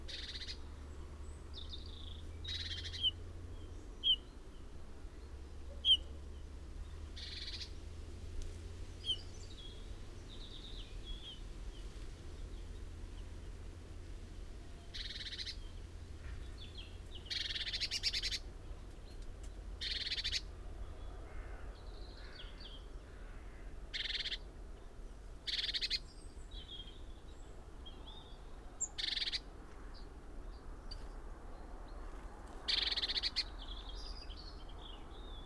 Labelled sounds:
Eurasian Bullfinch (Pyrrhula pyrrhula)
- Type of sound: call
- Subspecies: europaea
- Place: Ryedale District (near West Lutton), North Yorkshire, England, United Kingdom
- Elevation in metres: 100
- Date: 2020-09-30 07:05